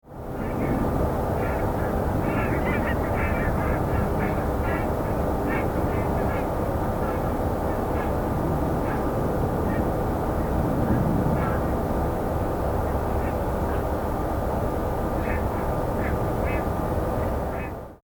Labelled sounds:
Barnacle Goose (Branta leucopsis)
- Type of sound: flight call, nocturnal flightcall
- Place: Loo, Jõelähtme Parish, Harju maakond, Estonia
- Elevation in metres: 40
- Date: 2019-09-17 23:55